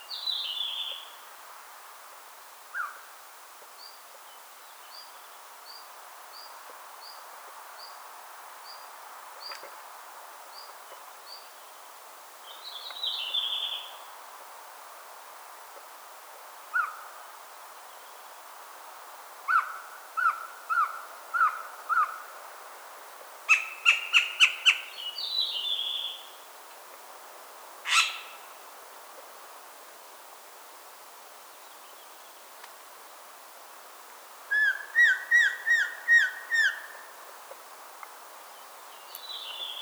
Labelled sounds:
Siberian Jay (Perisoreus infaustus)
- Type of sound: call